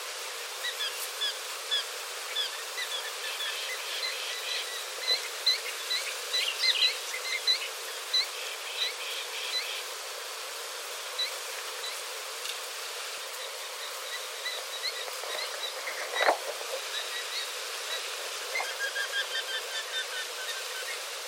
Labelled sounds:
Grey-banded Mannikin (Lonchura vana)
- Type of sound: call
- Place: Taige, Pegunungan Arfak, Papua Barat, Indonesia
- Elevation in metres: 1900
- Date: 2017-09-16 08:30